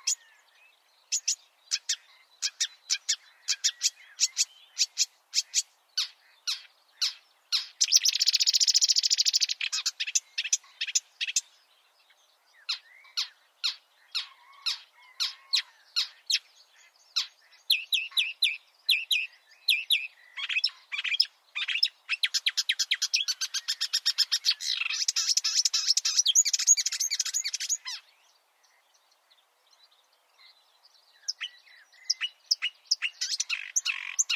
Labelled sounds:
Marsh Warbler (Acrocephalus palustris)
- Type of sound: song